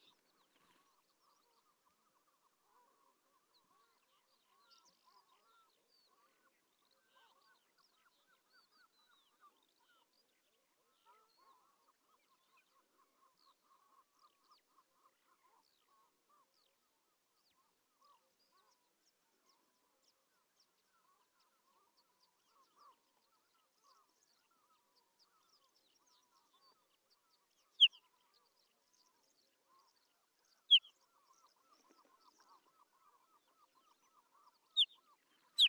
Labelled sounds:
Isabelline Wheatear (Oenanthe isabellina)
- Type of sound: song